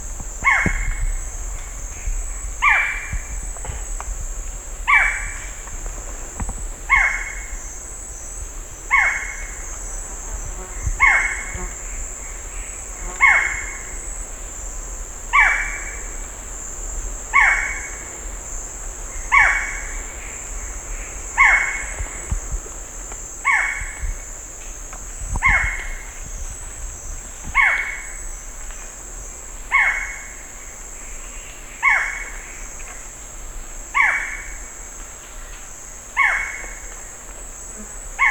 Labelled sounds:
Barred Forest Falcon (Micrastur ruficollis)
- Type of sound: call
- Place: San Miguel de Betania, north of Las Claritas, Bolivar, Venezuela
- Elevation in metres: 170
- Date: 1994-07-12
- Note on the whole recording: Responding to playback. ID certain, bird was seen briefly